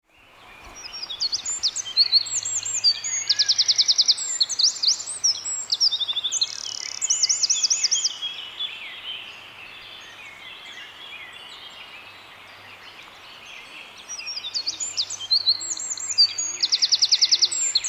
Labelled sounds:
Eurasian Wren (Troglodytes troglodytes)
- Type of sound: song
- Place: Naturpark Stromberg-Heuchelberg, Baden-Württemberg, Germany
- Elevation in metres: 320
- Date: 2015-06-19